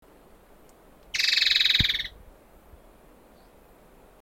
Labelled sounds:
Trilling Tapaculo (Scytalopus parvirostris)
- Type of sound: song
- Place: Cerros del Sira, Peru
- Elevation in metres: 2150
- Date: 2010-08-15 06:50
- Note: By voice this bird is parvirostris, a species not previously known from the Sira